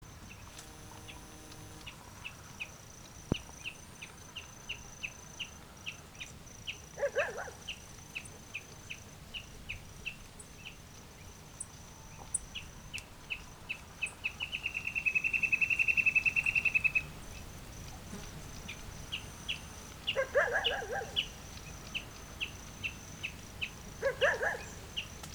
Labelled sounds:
Reed Parrotbill (Calamornis heudei)
- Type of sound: song
- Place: “ Near Cixi” Hangzhou Bay Wetlands Centre, China
- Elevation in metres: 3
- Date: 2011-10-05 09:00